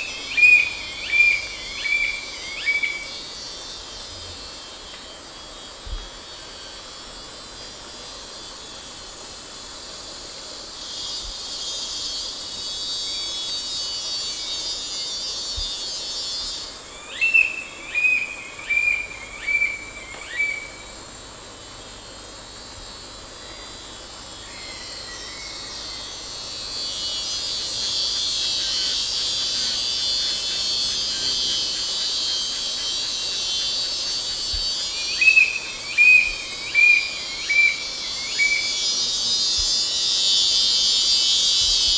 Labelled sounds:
Uniform Woodcreeper (Hylexetastes uniformis)
- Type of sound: call